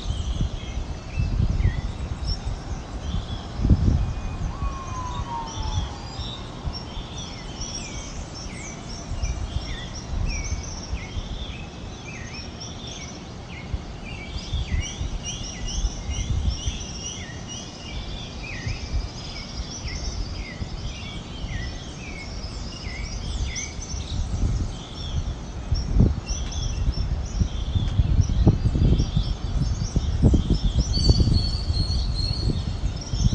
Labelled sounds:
Clay-colored Thrush (Turdus grayi)
- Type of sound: dawn song